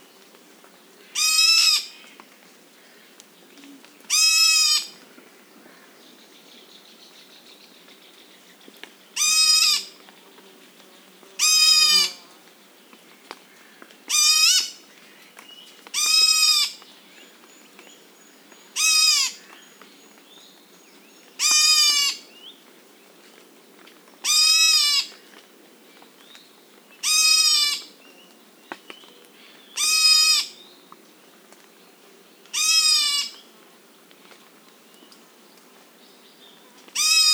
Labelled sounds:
Black Bulbul (Hypsipetes leucocephalus)
- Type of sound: call